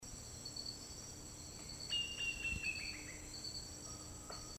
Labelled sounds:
Cinnamon Woodpecker (Celeus loricatus)
- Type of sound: song
- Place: 30km SE San Lorenzo, Esmeraldas, Ecuador
- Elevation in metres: 120
- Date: 1997-07-24 06:30